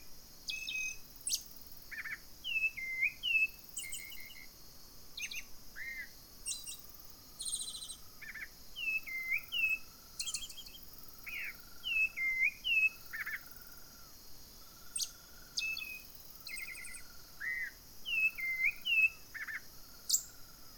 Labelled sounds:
Rufous-bellied Thrush (Turdus rufiventris)
- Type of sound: song